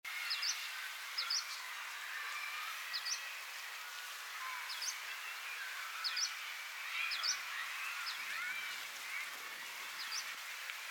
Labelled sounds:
Hume's Leaf Warbler (Phylloscopus humei)
- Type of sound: call
- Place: Tranehavegård (Tranehavevej) (near København), Copenhagen Municipality, Capital Region of Denmark, Denmark
- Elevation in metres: 10
- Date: 2019-11-25 12:00